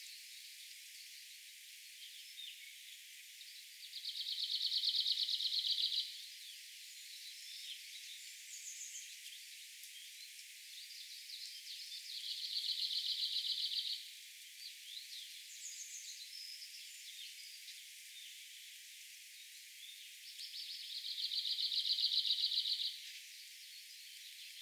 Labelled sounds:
Arctic Warbler (Phylloscopus borealis)
- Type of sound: song